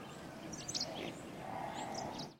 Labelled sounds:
White-rumped Seedeater (Crithagra leucopygia)
- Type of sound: call
- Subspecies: riggenbachi
- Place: Koudougou, Centre-Ouest, Burkina Faso
- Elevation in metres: 300
- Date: 2017-10-24 07:30
- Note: Two birds seated on a tree next to a school with children singing enthusiastically!